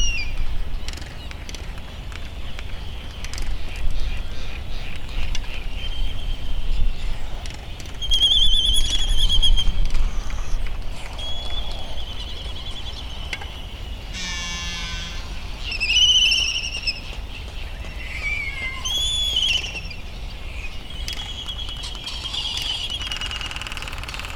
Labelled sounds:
Laysan Albatross (Phoebastria immutabilis)